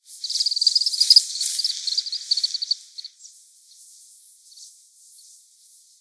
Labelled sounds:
Temminck's Stint (Calidris temminckii)
- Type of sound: flight call
- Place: Hyères, Var, Provence-Alpes-Côte d'Azur, France
- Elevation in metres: 0
- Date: 2017-04-28 09:00